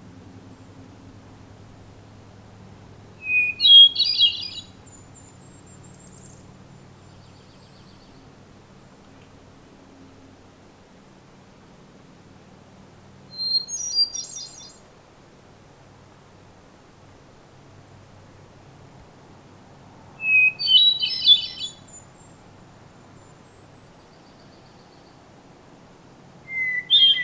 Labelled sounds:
Hermit Thrush (Catharus guttatus)
- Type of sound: song